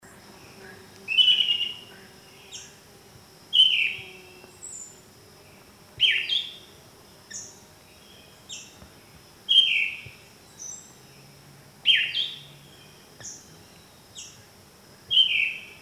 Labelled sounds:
Yellow-legged Thrush (Turdus flavipes)
- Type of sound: song
- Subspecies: venezuelensis
- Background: Ramphastos sulfuratus (song), Amazona mercenarius (calls), Henicorhina/Scytalopus sanctaemartae? (call)
- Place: Magdalena: San Lorenzo ridge, Sierra Nevada de Santa Marta, Colombia
- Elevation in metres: 1820
- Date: 2007-02-04 16:28
- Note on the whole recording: Humid forest. Krabbe (2008) cut 3. Tape reference: A 44-72